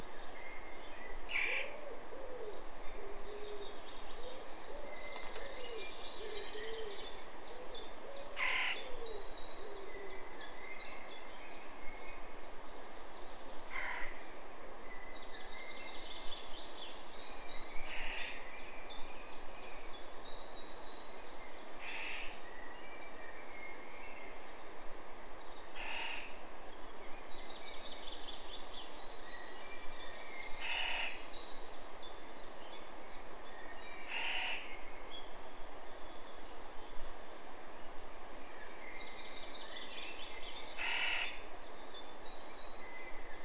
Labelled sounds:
Spotted Nutcracker (Nucifraga caryocatactes)
- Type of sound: call, antagonistic calls
- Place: Bieszczady Mts., Gmina Cisna, leski, Podkarpackie Voivodeship, Poland
- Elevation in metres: 650
- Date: 2020-05-08 6:00